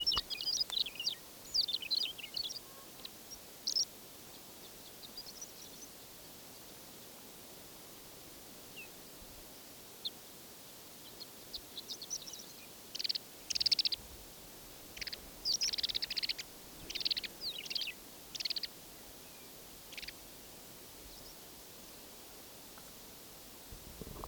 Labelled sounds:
Thick-billed Longspur (Rhynchophanes mccownii)
- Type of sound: call, song
- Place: Kevin Rim, Toole County, Montana, United States
- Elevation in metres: 1200
- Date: 2017-04-23 15:21